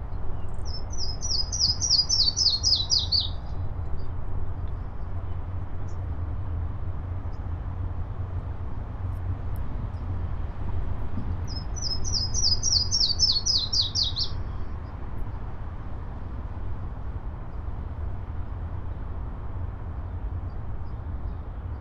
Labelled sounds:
Yellow-throated Warbler (Setophaga dominica)
- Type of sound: song